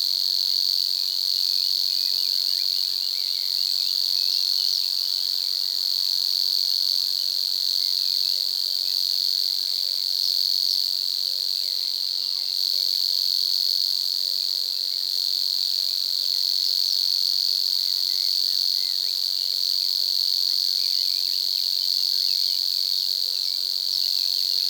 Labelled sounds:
Savi's Warbler (Locustella luscinioides)